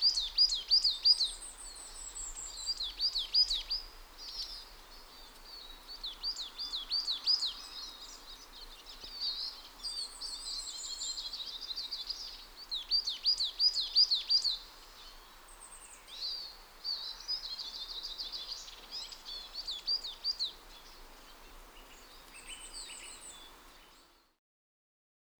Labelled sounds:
Coal Tit (Periparus ater)